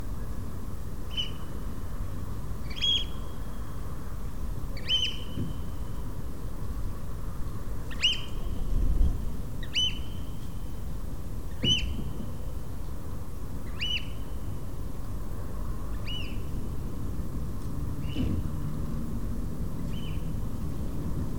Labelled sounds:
Eurasian Oystercatcher (Haematopus ostralegus)
- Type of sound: flight call, nocturnal flight call
- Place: Great Britain (near Hunmanby), North Yorkshire, England, United Kingdom
- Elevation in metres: 60
- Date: 2021-03-27 21:38